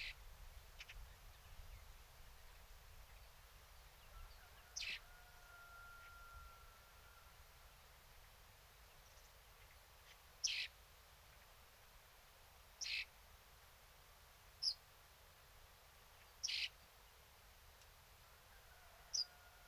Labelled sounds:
Corn Bunting (Emberiza calandra)
- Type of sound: call